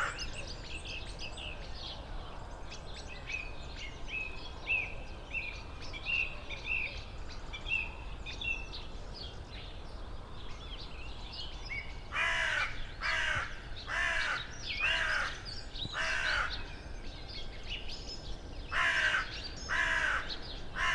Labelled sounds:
Carrion Crow (Corvus corone)